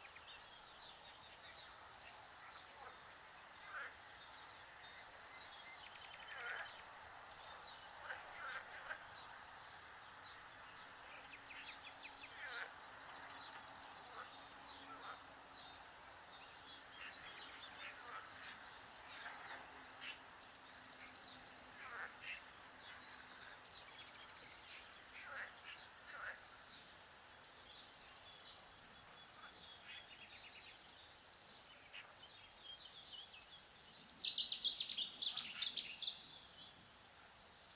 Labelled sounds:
Eurasian Blue Tit (Cyanistes caeruleus)
- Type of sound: song